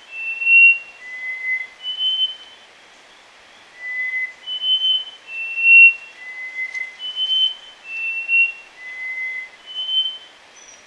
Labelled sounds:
Chestnut-breasted Wren (Cyphorhinus thoracicus)
- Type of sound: song